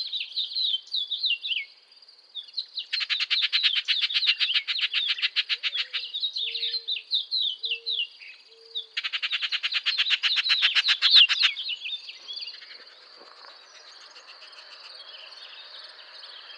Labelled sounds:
Bullock's Oriole (Icterus bullockii)